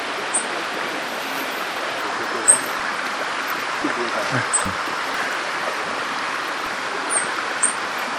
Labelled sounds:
Black-tailed Myiobius (Myiobius atricaudus)
- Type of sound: call
- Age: adult
- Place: Alto Paraíso de Goiás, Alto Paraíso de Goiás, Goiás, Brazil
- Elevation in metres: 1200
- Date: 2021-06-22 15:21